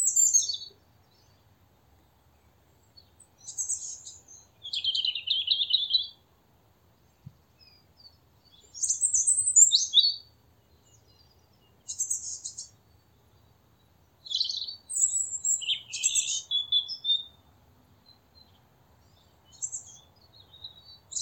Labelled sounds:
European Robin (Erithacus rubecula)
- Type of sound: song